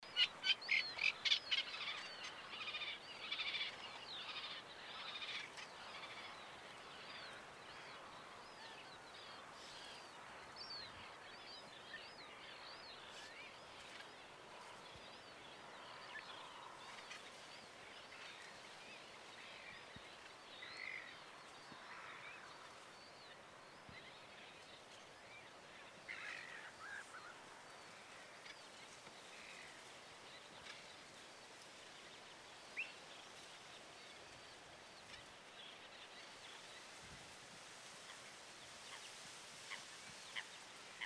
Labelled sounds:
Eurasian Reed Warbler (Acrocephalus scirpaceus)
- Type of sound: song
- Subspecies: scirpaceus
- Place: 't Vroon, Westkapelle, Netherlands
- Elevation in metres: -0
- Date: 2010-07-24 11:32